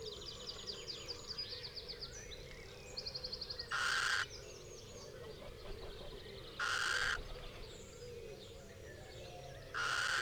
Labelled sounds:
Little Owl (Athene noctua)
- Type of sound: call